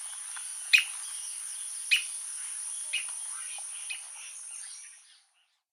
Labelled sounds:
Masked Water Tyrant (Fluvicola nengeta)
- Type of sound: flight call
- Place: Reserva Ecológica de Guapi Açu (REGUA), RJ, Brazil
- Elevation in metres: 30
- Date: 2015-11-02 11:40